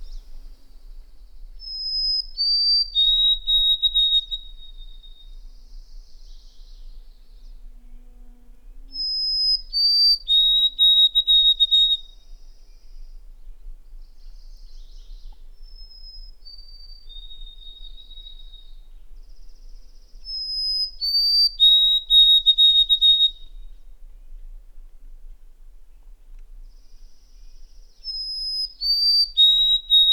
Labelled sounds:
White-throated Sparrow (Zonotrichia albicollis)
- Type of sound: song